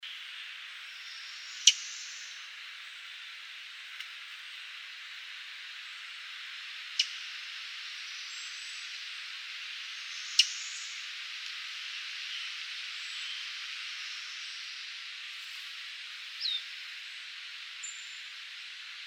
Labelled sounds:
Sooty Fox Sparrow (Passerella unalaschcensis)
- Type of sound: call, song
- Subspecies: chilcatensis
- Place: Clements Lake, near Stewart, British Columbia, Canada
- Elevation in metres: 100
- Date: 2014-06-24 15:29